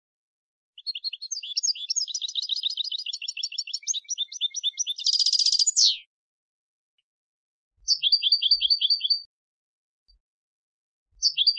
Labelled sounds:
European Goldfinch (Carduelis carduelis)
- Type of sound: song
- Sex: male
- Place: İstanbul - Sarıyer - Emirgan İstinye, Turkey
- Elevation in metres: 80
- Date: 2017-03-07 16:30